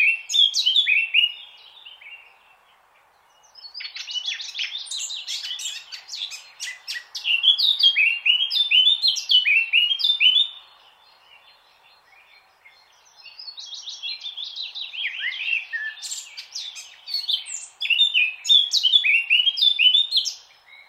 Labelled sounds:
Eurasian Blackcap (Sylvia atricapilla)
- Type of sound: song